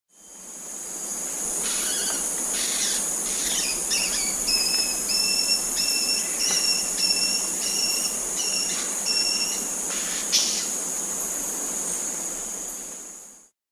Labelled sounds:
Pacific Flatbill (Rhynchocyclus pacificus)
- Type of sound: begging call
- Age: juvenile
- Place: Esmeraldas: Playa de Oro, village and vicinity, Río Santiago, Ecuador
- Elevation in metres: 130
- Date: 1997-07-25